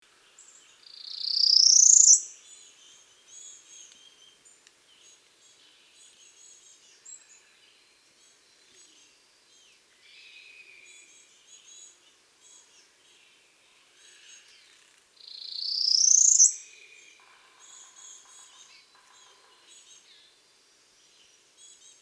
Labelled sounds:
Northern Parula (Setophaga americana)
- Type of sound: song
- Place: Tahquamenon Falls State Park, Luce, Michigan, United States
- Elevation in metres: 220
- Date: 2013-07-09 07:29
- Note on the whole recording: Singing from just inside woods next to our campsite. Same bird as XC142585. Last section slightly off-focus and vireo more prominent. Recorded with homemade parabola and Olympus LS-10S